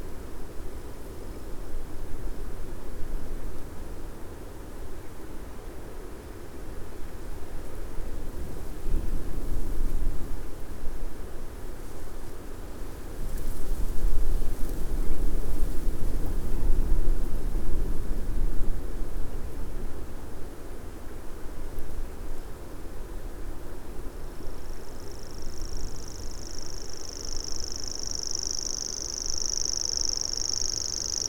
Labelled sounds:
Common Grasshopper Warbler (Locustella naevia)
- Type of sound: song